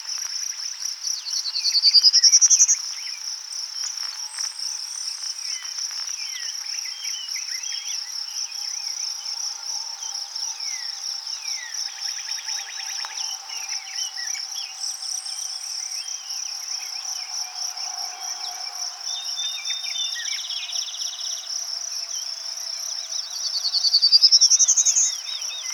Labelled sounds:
Prairie Warbler (Setophaga discolor)
- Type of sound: song